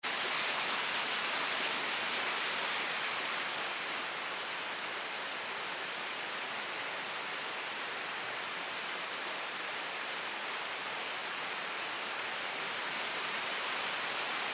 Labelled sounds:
Rufous Sibia (Heterophasia capistrata)
- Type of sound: call
- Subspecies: bayleyi
- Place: Paro Chuu, Bhutan
- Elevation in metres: 2400
- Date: 2012-11-02 14:00
- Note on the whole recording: A large group seen near the river